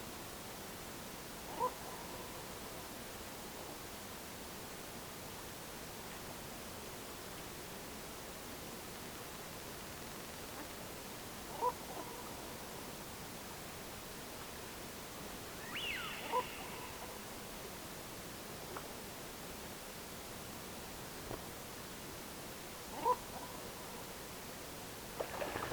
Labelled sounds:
Baikal Teal (Sibirionetta formosa)
- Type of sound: song